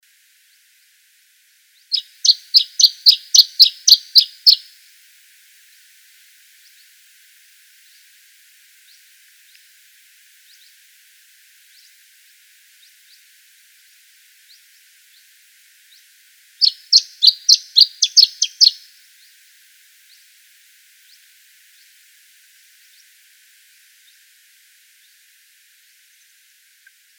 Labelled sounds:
Canary Islands Chiffchaff (Phylloscopus canariensis)
- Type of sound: song
- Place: Comarca Centro (near Tejeda), Las Palmas, Canarias, Spain
- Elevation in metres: 1100
- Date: 2015-11-06 13:00